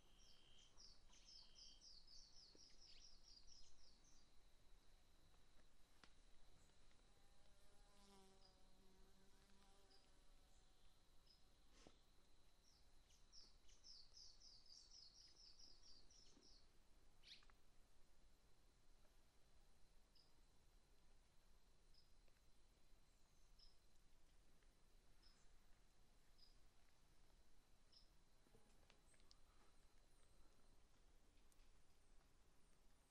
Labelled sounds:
Chestnut-bellied Flowerpiercer (Diglossa gloriosissima)
- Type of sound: song